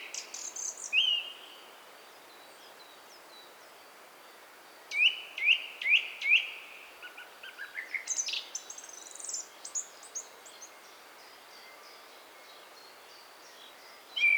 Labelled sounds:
Song Thrush (Turdus philomelos)
- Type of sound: song